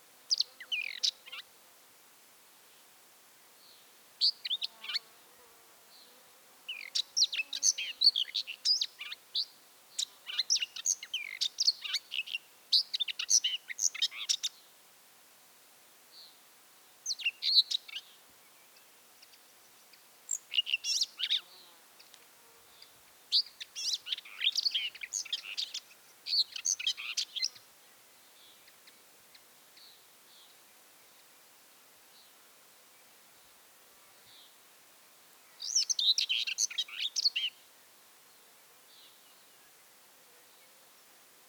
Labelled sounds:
Common Whitethroat (Curruca communis)
- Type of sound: song